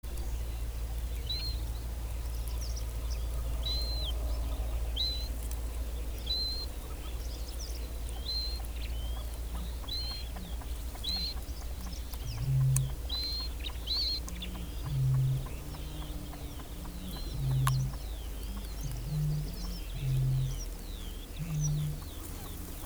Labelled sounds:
Paddyfield Warbler (Acrocephalus agricola)
- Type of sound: song
- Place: Abzelilovskiy rayon, Respublika Bashkortostan, Russian Federation
- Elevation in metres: 400
- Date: 2016-05-06 08:00